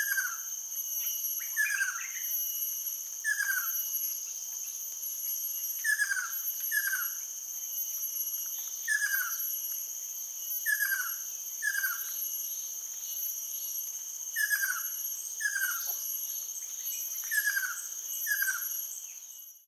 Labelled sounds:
Ruddy Kingfisher (Halcyon coromanda)
- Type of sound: song